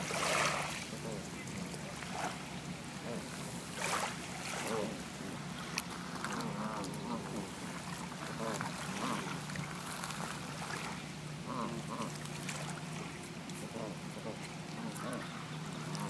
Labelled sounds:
Canada Goose (Branta canadensis)